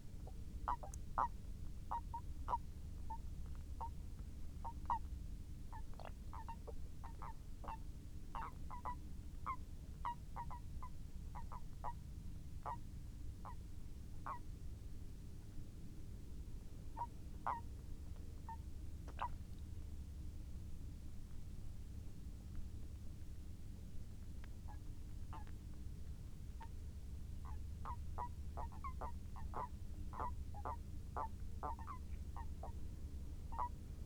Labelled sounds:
Common Toad (Bufo bufo)
- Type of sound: advertisement call